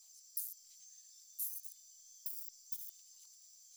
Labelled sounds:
Riparian Myotis (Myotis riparius)
- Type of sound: social call
- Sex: male
- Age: adult
- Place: La Virgen, Sarapiqui, Heredia Province, Costa Rica
- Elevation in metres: 60
- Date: 2014-01-08 20:30
- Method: in the hand
- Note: Sound recorded is a distress call